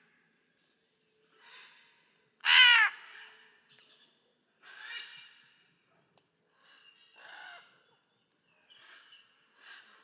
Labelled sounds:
Military Macaw (Ara militaris)
- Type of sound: call